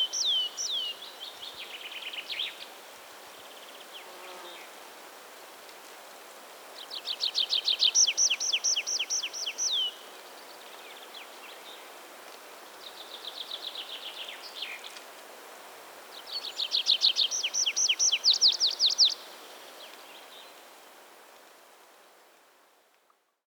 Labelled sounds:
Tree Pipit (Anthus trivialis)